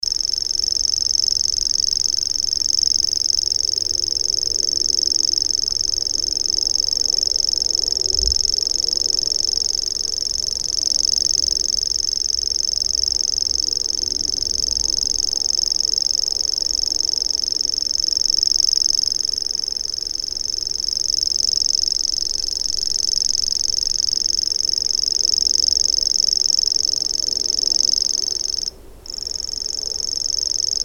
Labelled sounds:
Common Grasshopper Warbler (Locustella naevia)
- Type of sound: song
- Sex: male
- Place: Dervaig, Argyll and Bute, Scotland, United Kingdom
- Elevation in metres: 0
- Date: 2011-05-03 21:10
- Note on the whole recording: Grasshopper warbler singing ... sat in a ditch next to a drainage pipe ... which occasionally makes itself known